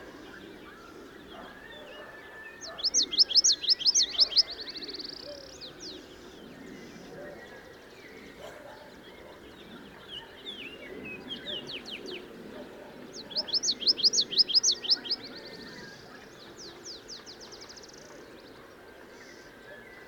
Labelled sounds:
Hooded Yellowthroat (Geothlypis nelsoni)
- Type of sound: song
- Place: San Miguel Tlaixpán, Texcoco, Estado de México, Mexico
- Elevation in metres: 2500
- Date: 2018-07-18 09:30
- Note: Parabolic microphone Ornitronic 23", Tascam DR-40 Recorder. High pass filter used. Habitat: dry scrub with cholla and other shrubs as vegetal dominants. Male bird singing and perched on a branch at the top of a small tree